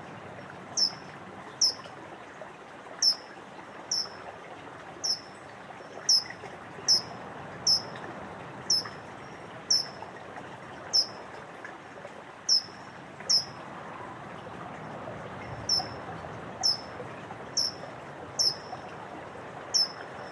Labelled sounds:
Dunnock (Prunella modularis)
- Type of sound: call